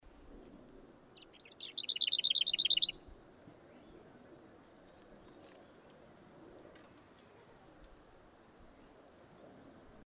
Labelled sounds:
Lesser Whitethroat (Curruca curruca)
- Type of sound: song
- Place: Dragør, Dragør Municipality, Capital Region of Denmark, Denmark
- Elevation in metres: 0
- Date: 2016-05-14 17:50